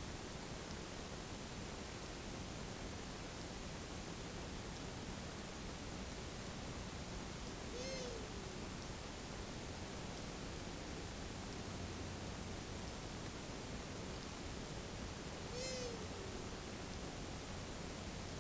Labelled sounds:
Long-eared Owl (Asio otus)
- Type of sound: song